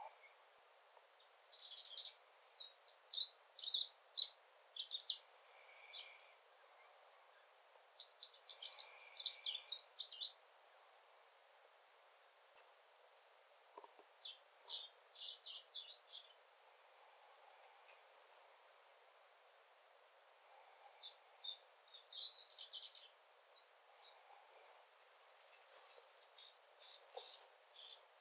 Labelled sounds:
Cetti's Warbler (Cettia cetti)
- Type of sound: song
- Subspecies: cetti
- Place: Wirral District (near West Kirby), Merseyside, England, United Kingdom
- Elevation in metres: 10
- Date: 2016-08-25 08:00
- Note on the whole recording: Sub song of a recently arrived migrant at a coastal location